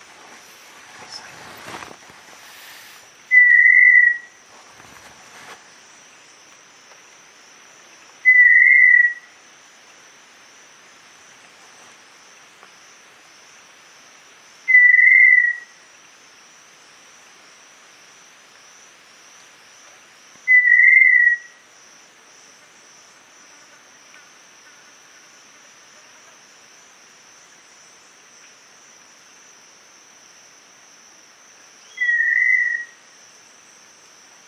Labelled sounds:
Little Tinamou (Crypturellus soui)
- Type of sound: song